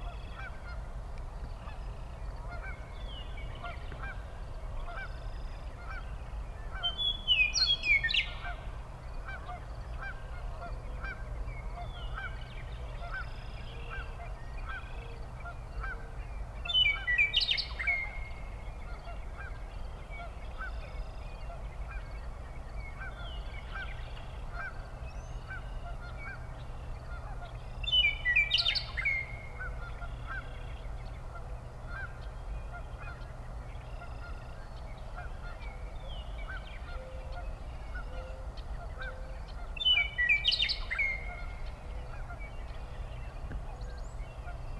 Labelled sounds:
Western Meadowlark (Sturnella neglecta)
- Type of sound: song